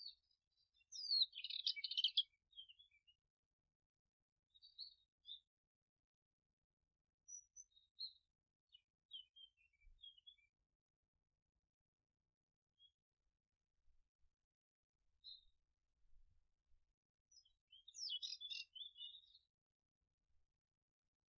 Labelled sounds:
Dartford Warbler (Curruca undata)